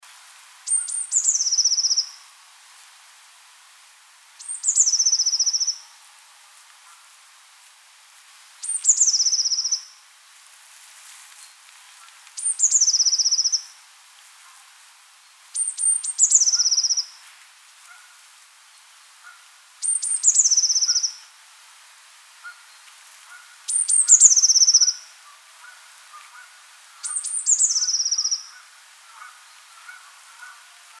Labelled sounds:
Eurasian Blue Tit (Cyanistes caeruleus)
- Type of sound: song
- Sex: male
- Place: Castricum, Castricum, Noord-Holland, Netherlands
- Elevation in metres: 0
- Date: 2013-02-08 09:30